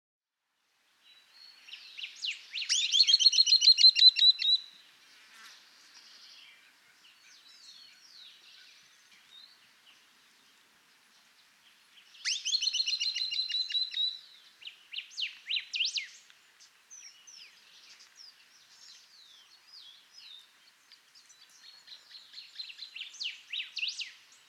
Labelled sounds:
Southern Beardless Tyrannulet (Camptostoma obsoletum)
- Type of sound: song
- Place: Potreros de Yala, Jujuy, Argentina
- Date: 2013-10-19 09:00
- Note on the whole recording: Also: Golden-billed Saltator